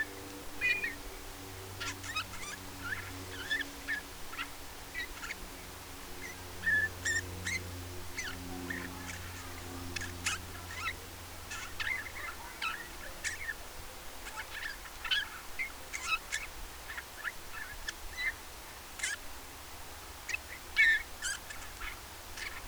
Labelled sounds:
Eurasian Bullfinch (Pyrrhula pyrrhula)